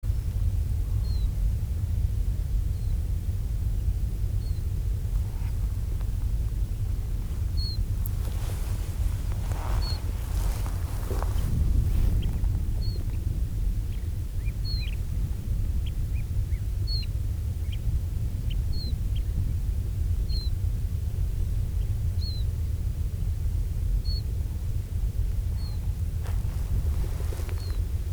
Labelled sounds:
Common Chiffchaff (Phylloscopus collybita)
- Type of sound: call
- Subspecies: tristis
- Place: Zhalagash District, Kyzylorda Province, Kazakhstan
- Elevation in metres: 100
- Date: 2014-05-01 04:30